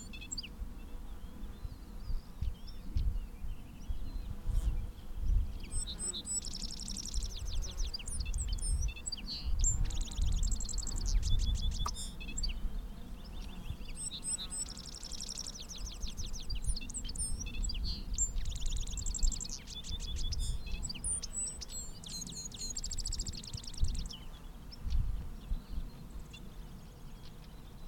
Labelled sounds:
Corsican Finch (Carduelis corsicana)
- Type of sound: song